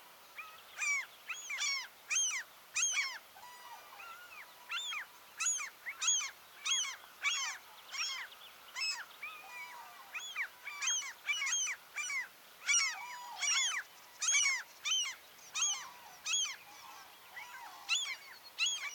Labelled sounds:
Common Gull (Larus canus)
- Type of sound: alarm call